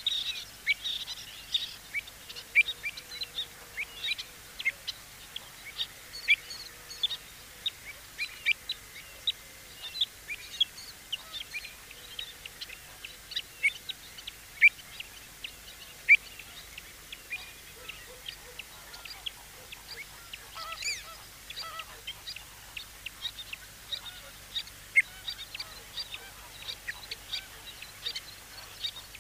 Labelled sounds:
Pied Avocet (Recurvirostra avosetta)